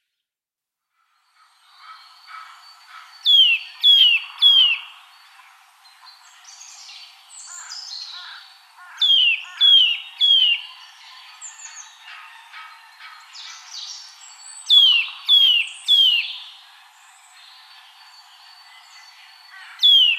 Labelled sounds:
Eurasian Nuthatch (Sitta europaea)